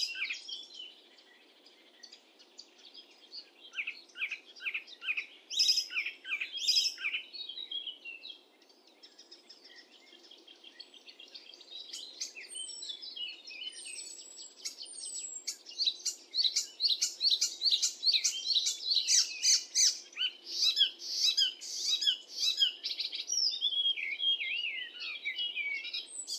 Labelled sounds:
Icterine Warbler (Hippolais icterina)
- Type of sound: song